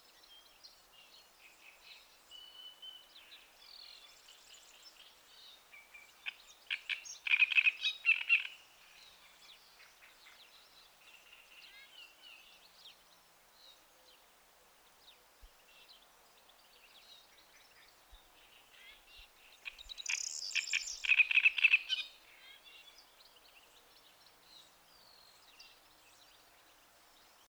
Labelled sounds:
Great Reed Warbler (Acrocephalus arundinaceus)
- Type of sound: song